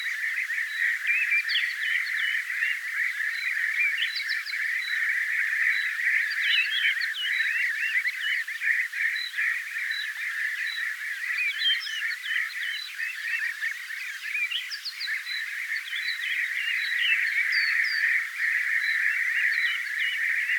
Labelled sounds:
European Bee-eater (Merops apiaster)
- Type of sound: flight call
- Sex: female, male
- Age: adult
- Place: City of Matlosana, Southern DC, North West, South Africa
- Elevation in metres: 1400
- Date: 2020-03-16 07:00
- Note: Birds starting to hawk for food from tall, dead tree